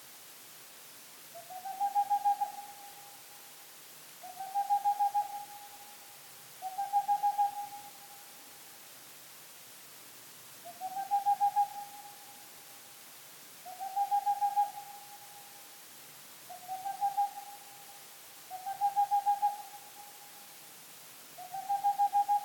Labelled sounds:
Boreal Owl (Aegolius funereus)
- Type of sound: song